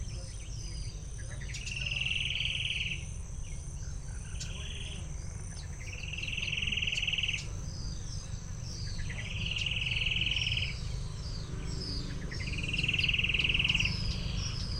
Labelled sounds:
Grey-capped Warbler (Eminia lepida)
- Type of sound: song
- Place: Queen Elizabeth National Park, Bushenyi, Western Region, Uganda
- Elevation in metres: 950
- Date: 2020-03-10 09:00